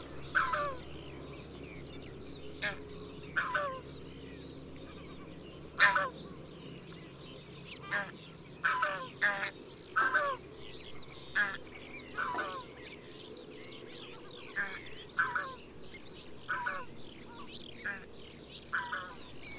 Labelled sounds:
Swan Goose (Anser cygnoides)
- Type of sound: call
- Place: Tsagaan Nuur, Mongolia
- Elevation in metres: 971
- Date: 2013-06-09